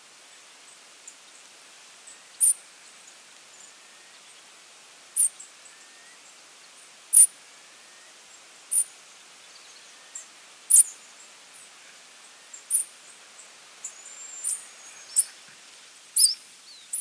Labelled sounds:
Scarlet-bellied Mountain Tanager (Anisognathus igniventris)